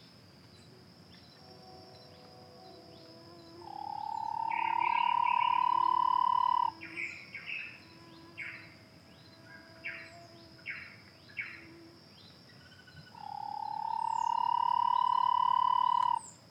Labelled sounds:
White-breasted Tapaculo (Eleoscytalopus indigoticus)
- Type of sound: song